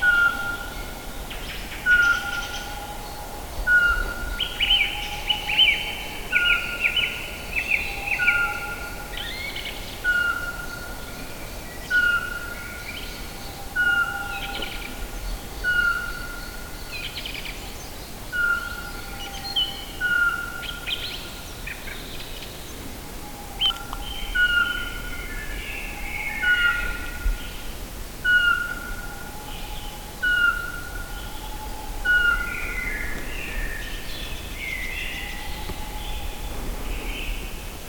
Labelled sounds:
Eurasian Pygmy Owl (Glaucidium passerinum)
- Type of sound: song